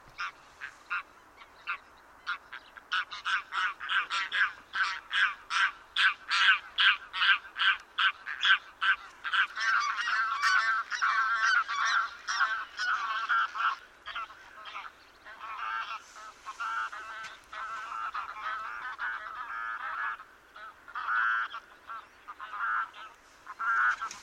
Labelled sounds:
Greylag Goose (Anser anser)
- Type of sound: call, flight call
- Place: Brensholmen, Norway
- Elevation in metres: 10
- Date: 2014-04-18 07:30